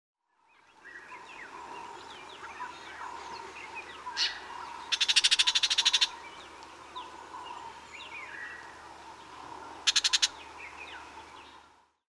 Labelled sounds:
Souza's Shrike (Lanius souzae)
- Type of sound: call
- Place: Jellis' Farm (Lazy J Ranch), Lusaka, Zambia
- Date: 2016-09-24 06:30